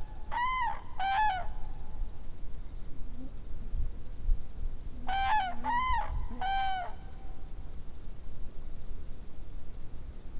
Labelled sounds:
Common Crane (Grus grus)
- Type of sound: call